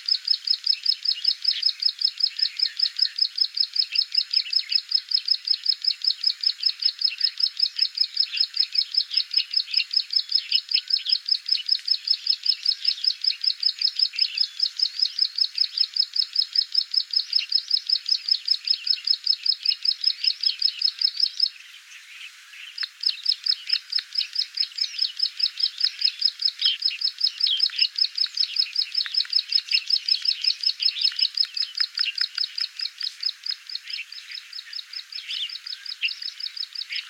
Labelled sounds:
Plain Prinia (Prinia inornata)
- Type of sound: song